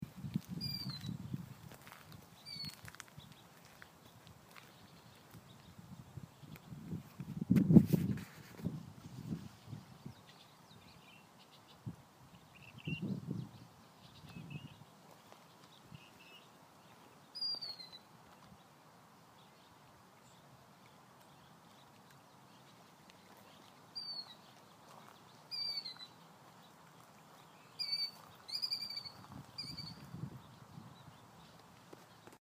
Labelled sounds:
Killdeer (Charadrius vociferus)
- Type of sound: alarm call, call
- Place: San Diego, San Diego County, California, United States
- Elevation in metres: 100
- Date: 2015-07-07 18:00
- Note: The bird was seen scurrying along the muddy shore at around 6 PM, and only came into view as I was going back towards the main trail and out of sight, at which point I returned to get a better look